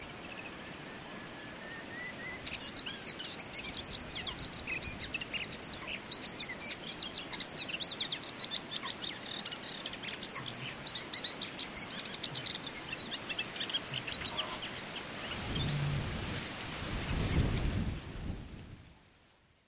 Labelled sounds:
Moustached Warbler (Acrocephalus melanopogon)
- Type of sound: song
- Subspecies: melanopogon
- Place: Réserve naturelle des Marais du Vigueiras, Camargue, France
- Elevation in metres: 0
- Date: 2019-04-13 07:30
- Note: The wind makes the singer remained hidden